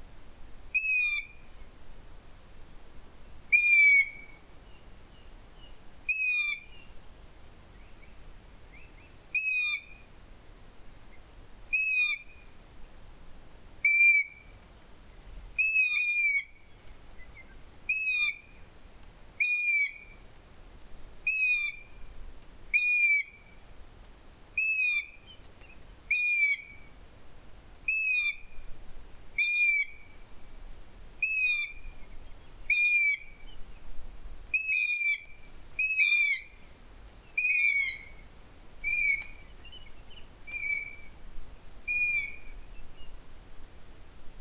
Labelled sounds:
Long-eared Owl (Asio otus)
- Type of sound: begging call